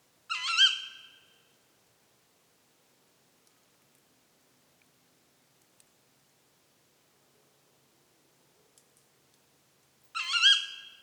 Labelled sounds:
Tawny Owl (Strix aluco)
- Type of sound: call